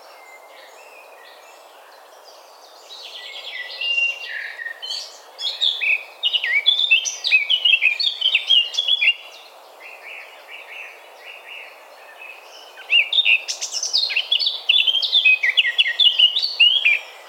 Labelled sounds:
Eurasian Blackcap (Sylvia atricapilla)
- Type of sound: song